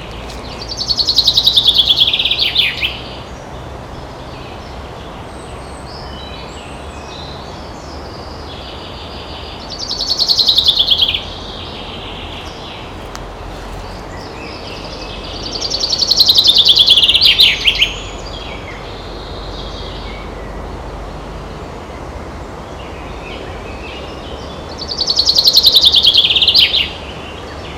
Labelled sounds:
Common Chaffinch (Fringilla coelebs)
- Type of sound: song